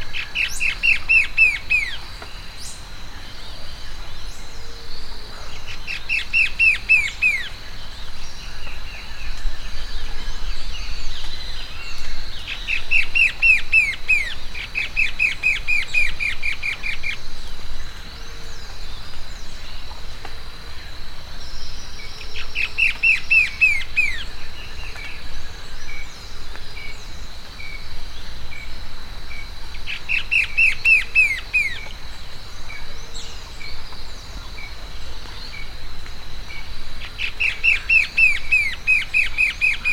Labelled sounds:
Silvery-flanked Antwren (Myrmotherula luctuosa)
- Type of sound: song